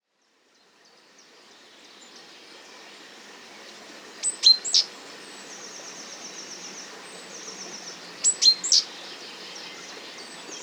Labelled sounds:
Great Tit (Parus major)
- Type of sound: song
- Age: adult
- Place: Arrondissement de Vannes (near Peillac), Morbihan, Brittany, La Garlaie du Plessis, France
- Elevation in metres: 10
- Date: 2024-03-31 08:19
- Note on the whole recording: Formation sur la bioacoustique avec l'association Animal Debout, Rennes (35), France - Training about bioacoustic, with the NGO Animal Debout, Rennes (35), Brittany, France. And a plane